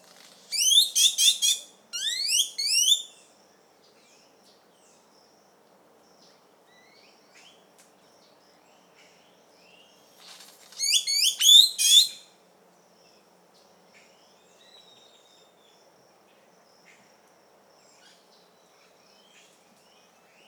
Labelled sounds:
Great-tailed Grackle (Quiscalus mexicanus)
- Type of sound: song